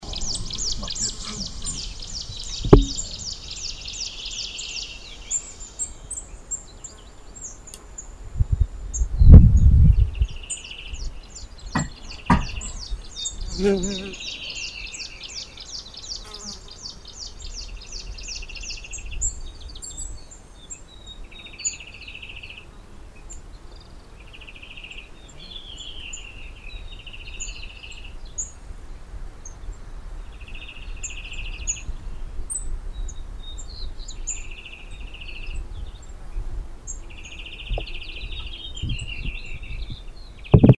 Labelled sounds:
Chinese Leaf Warbler (Phylloscopus yunnanensis)
- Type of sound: song
- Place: Near Ximafang, Xinzhou Shi, Shanxi Sheng, China
- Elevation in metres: 2100
- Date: 2021-07-10 12:30